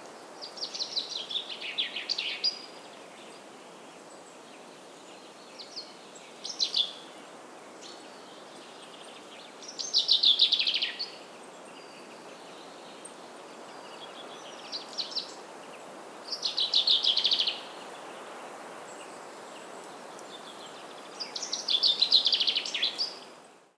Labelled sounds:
Common Chaffinch (Fringilla coelebs)
- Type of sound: song